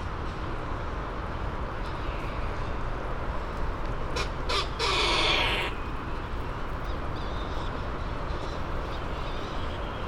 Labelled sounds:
Bonin Petrel (Pterodroma hypoleuca)